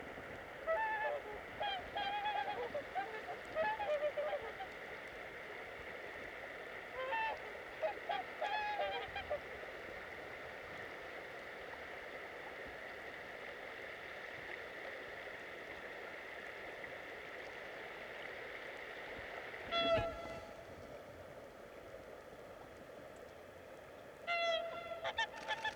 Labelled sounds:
Whooper Swan (Cygnus cygnus)
- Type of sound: call, song
- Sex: female, male
- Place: Kvaløyvågen, Tromsø, Troms og Finnmark, Norway
- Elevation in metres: 0
- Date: 2020-05-12 18:00
- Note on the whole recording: Pair displaying in small lake, Mixpre3 II Telinga handheld